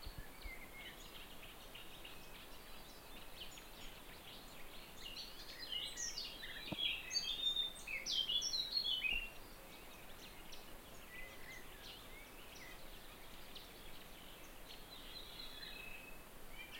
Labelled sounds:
Eurasian Blackcap (Sylvia atricapilla)
- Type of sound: song